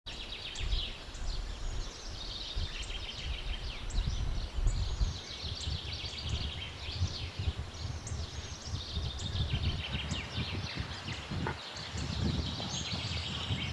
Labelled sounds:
Hawfinch (Coccothraustes coccothraustes)
- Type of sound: call
- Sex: male
- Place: parque natural sierra norte, sevilla, andalucía, Spain
- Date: 2015-04-17
- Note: La grabación fue tomada en un bosque cerca de un río y tras una hermita que tiene tanto especies de árboles autóptonas como exóticas, y también gran cantidad de matorral ribereño como zarzas